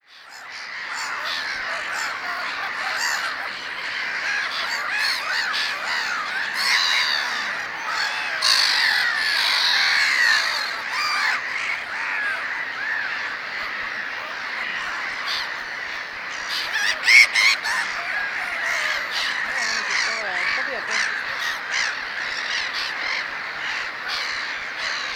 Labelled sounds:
Black-headed Gull (Chroicocephalus ridibundus)
- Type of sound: call, flight call
- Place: Suomenoja, Espoo, Uusimaa, Finland
- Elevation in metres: 0
- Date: 2017-04-23 11:18